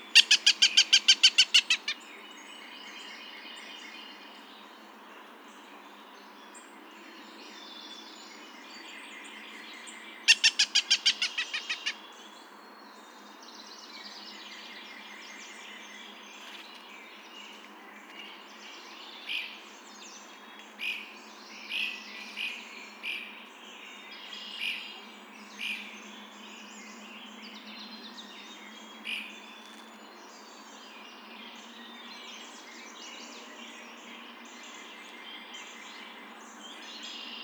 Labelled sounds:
Blue Jay (Cyanocitta cristata)
- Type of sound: imitation